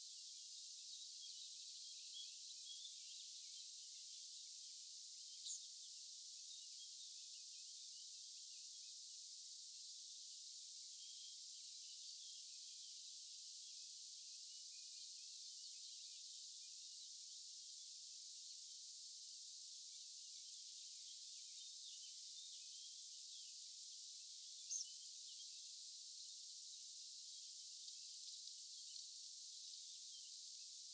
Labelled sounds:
Tree Pipit (Anthus trivialis)
- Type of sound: flight call